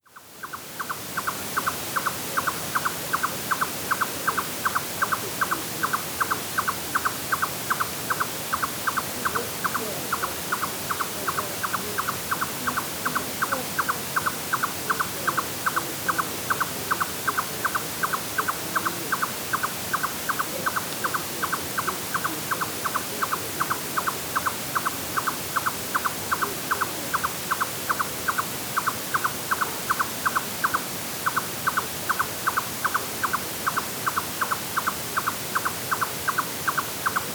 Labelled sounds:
Red-necked Nightjar (Caprimulgus ruficollis)
- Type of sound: song
- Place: Castro Marim, Castro Marim, Faro, Portugal
- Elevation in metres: 30
- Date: 2020-05-12 04:16
- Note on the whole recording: Recorder: Huawei P8 Lite 2017 Editing: Audacity (High-pass filter 250Hz/6dB, sound normalized to -3dB)